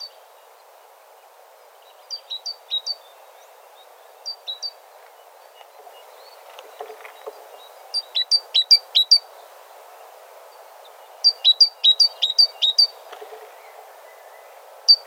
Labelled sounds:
Great Tit (Parus major)
- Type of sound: song
- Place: Augsburg, Siebentischwald, near Preßmarsches Gut, Germany
- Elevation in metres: 500
- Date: 2016-04-20 13:00
- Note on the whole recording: in mixed forest - at a treelined lane by a large open area -sound was trapped - recorder was fastened there in a apple tree